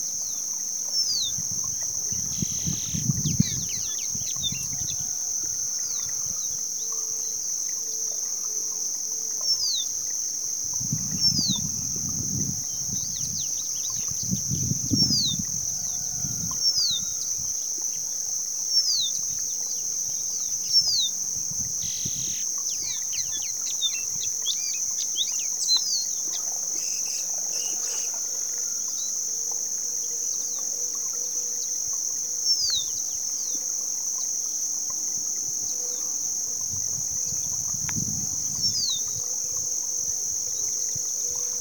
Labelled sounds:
Black-bellied Seedeater (Sporophila melanogaster)
- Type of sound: call, song
- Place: Capão Alto, Santa Catarina, Brazil
- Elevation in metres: 1000
- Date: 2019-01-31 08:15
- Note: male perched in a woody plant c. 1.5 m above ground within a narrow brejo